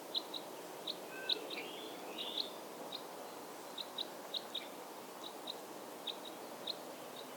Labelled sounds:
Red Crossbill (Loxia curvirostra)
- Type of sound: flight call
- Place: De Zoom - Kalmthoutse Heide (near Kalmthout), Antwerpen, Vlaanderen, Belgium
- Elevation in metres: 20
- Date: 2020-03-26 00:00